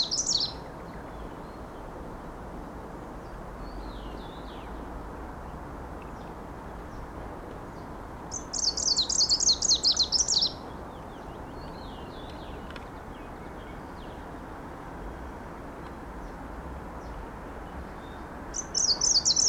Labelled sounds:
Greenish Warbler (Phylloscopus trochiloides)
- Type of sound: song